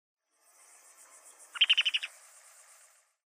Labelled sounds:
Ruddy Turnstone (Arenaria interpres)
- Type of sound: flight call
- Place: Biolab Road, Canaveral National Seashore, Brevard County, Florida, United States
- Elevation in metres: 0
- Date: 2013-08-01 11:29